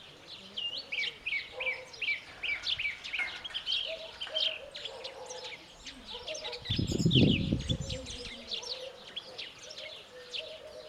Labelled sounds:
Song Thrush (Turdus philomelos)
- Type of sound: song